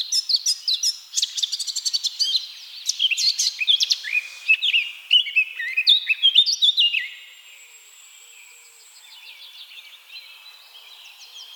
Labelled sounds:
Eurasian Blackcap (Sylvia atricapilla)